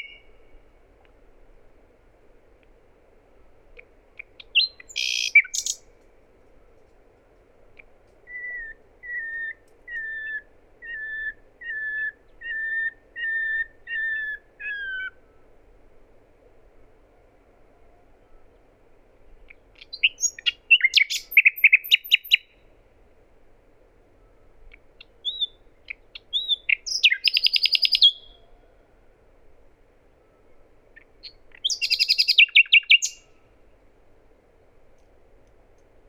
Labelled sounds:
Common Nightingale (Luscinia megarhynchos)
- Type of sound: song